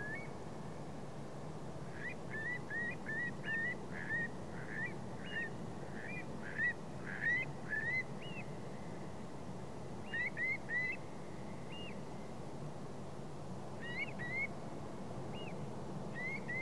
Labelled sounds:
Eurasian Curlew (Numenius arquata)
- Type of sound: nocturnal flight call